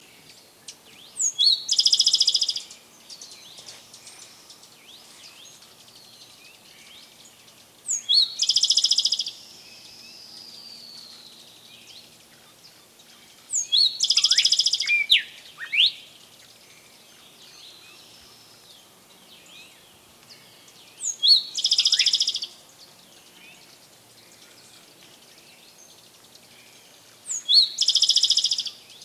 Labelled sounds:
Collared Towhee (Pipilo ocai)
- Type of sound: song
- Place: Floripondio road, Volcan de Nieve, Jalisco, Mexico
- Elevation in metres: 2400
- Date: 2002-03-25 07:00
- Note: ID certainty 100%. (Archiv. tape 141 side A track 26 seq. B)